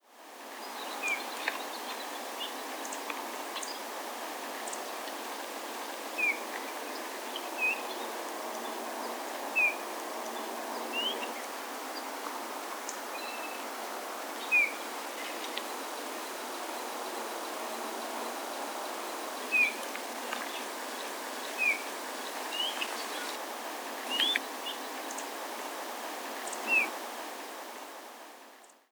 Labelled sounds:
White-tailed Kite (Elanus leucurus)
- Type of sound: call
- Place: Laguna Lake, San Luis Obispo County, California, United States
- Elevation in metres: 40
- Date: 2016-02-08 17:05